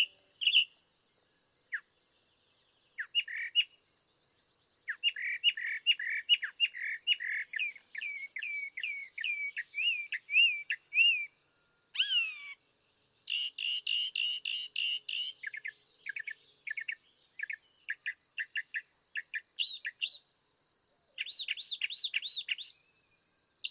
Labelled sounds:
Northern Mockingbird (Mimus polyglottos)